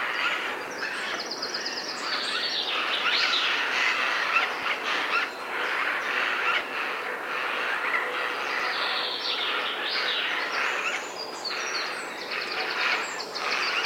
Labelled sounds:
Eurasian Jay (Garrulus glandarius)